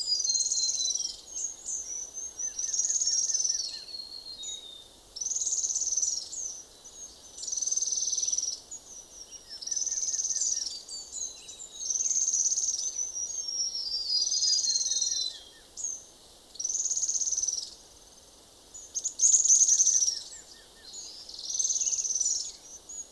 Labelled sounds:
Olive Spinetail (Cranioleuca obsoleta)
- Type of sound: song